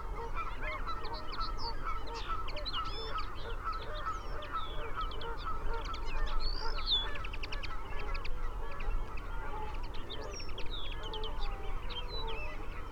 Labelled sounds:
Common Linnet (Linaria cannabina)
- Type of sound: song